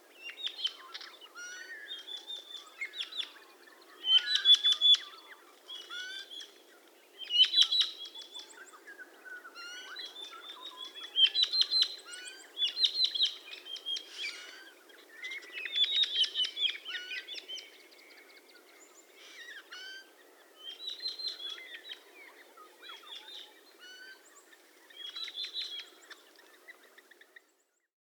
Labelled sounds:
Chestnut-crowned Babbler (Pomatostomus ruficeps)
- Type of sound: call